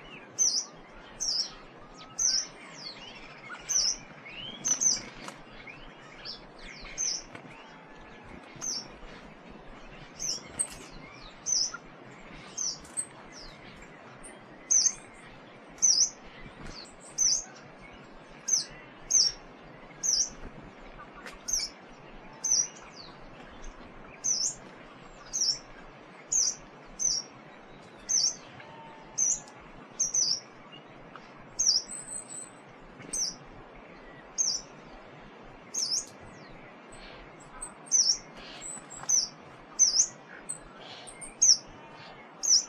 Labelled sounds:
Yellow-browed Warbler (Phylloscopus inornatus)
- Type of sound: call